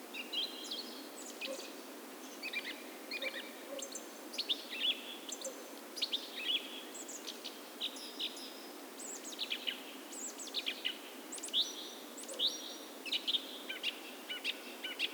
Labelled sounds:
Song Thrush (Turdus philomelos)
- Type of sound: song